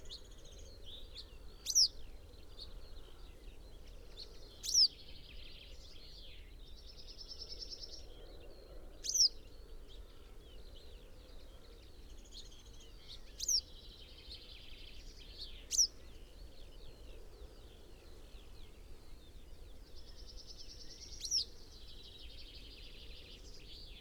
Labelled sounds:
Western Yellow Wagtail (Motacilla flava)